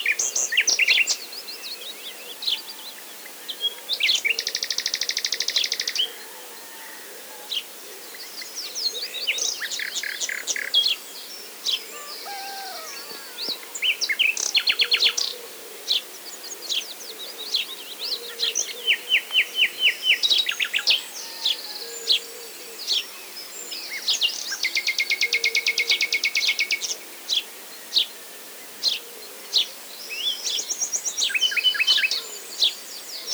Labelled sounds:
Common Nightingale (Luscinia megarhynchos)
- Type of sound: song